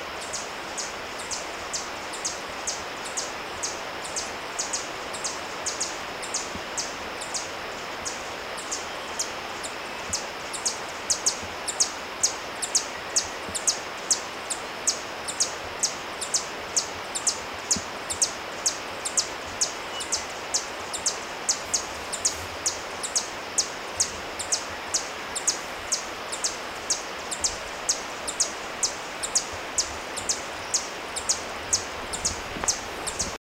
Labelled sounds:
Lesser Violetear (Colibri cyanotus)
- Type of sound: call